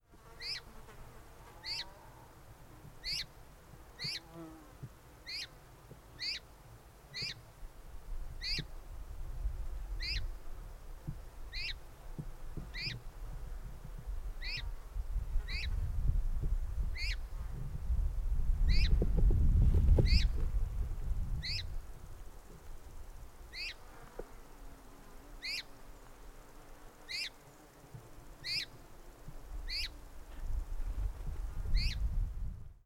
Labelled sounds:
Red-mantled Rosefinch (Carpodacus rhodochlamys)
- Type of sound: call
- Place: Jyrgalan - hike to lake, Kyrgyzstan
- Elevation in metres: 2800
- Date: 2019-07-31 13:30
- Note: Male perched very closely on juniper on open, sunny slope and calling incessantly. Possibly with nest nearby?